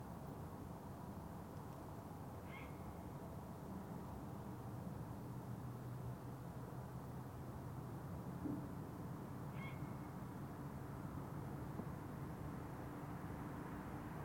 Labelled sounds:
Grey Heron (Ardea cinerea)
- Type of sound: nocturnal flight call
- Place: Kalmthout, Antwerpen, Vlaanderen, Belgium
- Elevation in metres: 20
- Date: 2020-09-07 02:00